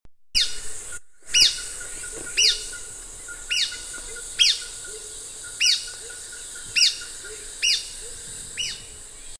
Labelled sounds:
Naked-faced Barbet (Gymnobucco calvus)
- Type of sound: call
- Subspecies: calvus
- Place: feeder road to Sushen Forest, Ghana
- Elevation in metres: 135
- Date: 2016-01-15 11:21
- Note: Single string of calls of which I missed the start